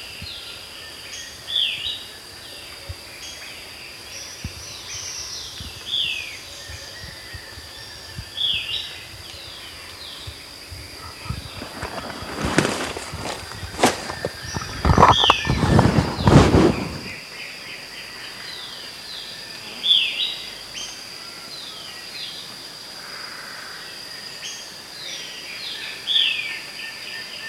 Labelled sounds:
Euler's Flycatcher (Lathrotriccus euleri)
- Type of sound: dawn song